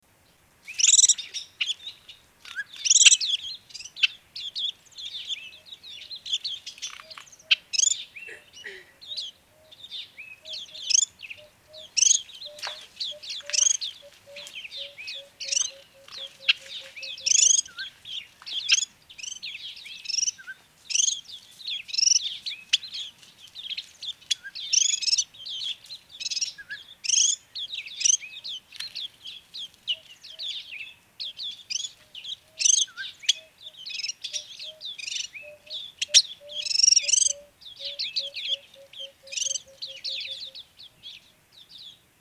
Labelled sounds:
Pale White-eye (Zosterops flavilateralis)
- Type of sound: call
- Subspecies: jubaensis
- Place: Dawa River, Ethiopia
- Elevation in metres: 750
- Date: 2015-01-05 08:00
- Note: calls from a small flock of this species mobbing a Pearl-spotted Owlet, in tall, dense thornscrub